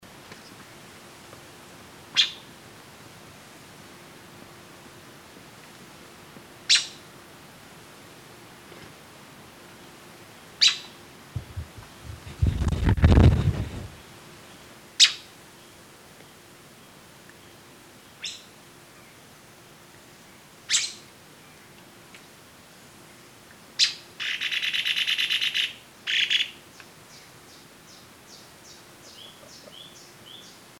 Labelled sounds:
Chestnut-crowned Gnateater (Conopophaga castaneiceps)
- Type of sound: call, song
- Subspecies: chapmani
- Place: Zamora-Chinchipe: Filo de Chumbiriatza, tepui 4.5 km SW Las Orchideas, above "Cabañas Yankuam", Nangaritza Valley, Ecuador
- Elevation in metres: 1550
- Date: 2007-04-10 07:05
- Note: Pair, male nearest. Humid forest